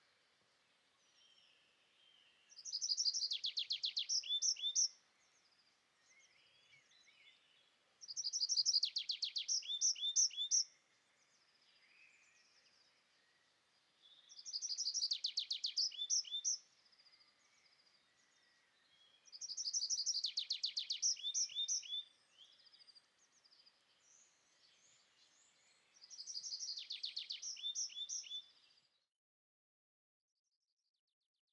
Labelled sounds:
Tree Pipit (Anthus trivialis)